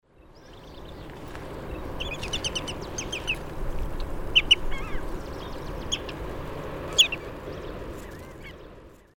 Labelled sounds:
Lesser Yellowlegs (Tringa flavipes)
- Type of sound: flight call
- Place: Manabí: Pedernales, Ecuador
- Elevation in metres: 30